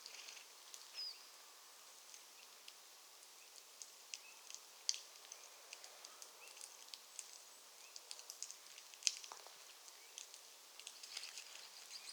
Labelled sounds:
Red Crossbill (Loxia curvirostra)